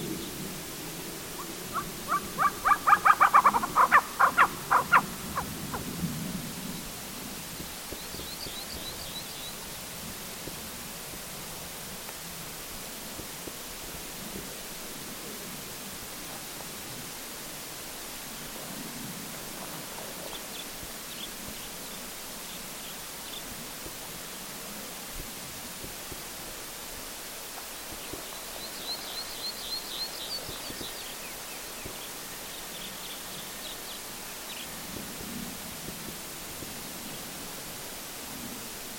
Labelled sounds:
Tibetan Snowcock (Tetraogallus tibetanus)
- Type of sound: song